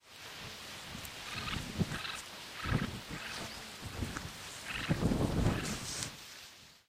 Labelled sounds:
Great Egret (Ardea alba)
- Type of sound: alarm call
- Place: Stasiopole, mazowieckie, Poland
- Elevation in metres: 250
- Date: 2009-08-14 10:00
- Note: The recording is very dirty but the voice is unusual so I decided to publish it on XC